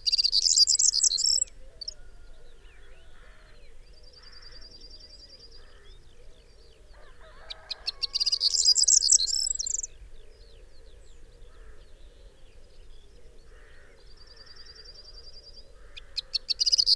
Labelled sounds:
Corn Bunting (Emberiza calandra)
- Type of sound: song